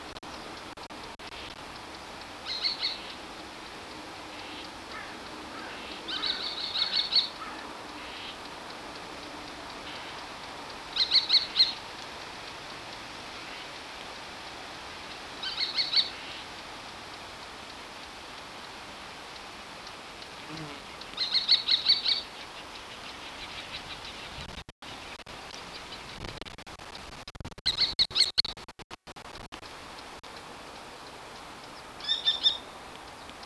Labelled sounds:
Common Kestrel (Falco tinnunculus)
- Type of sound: call